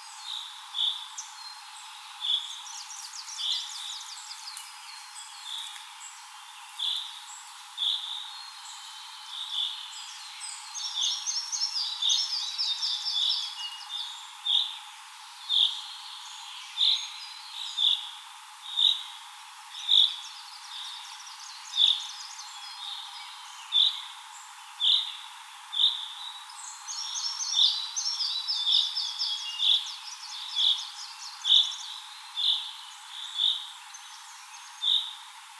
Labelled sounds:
Red-breasted Flycatcher (Ficedula parva)
- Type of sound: song